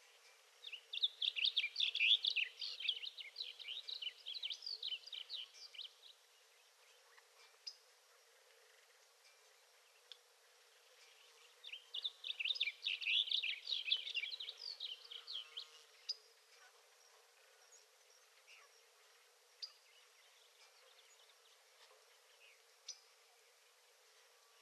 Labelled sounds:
Blue Grosbeak (Passerina caerulea)
- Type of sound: song